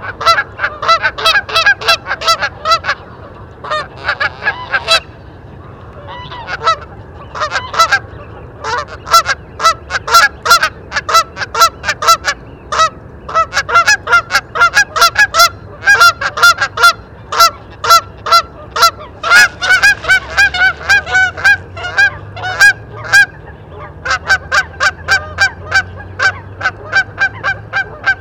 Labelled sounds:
Canada Goose (Branta canadensis)
- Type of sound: call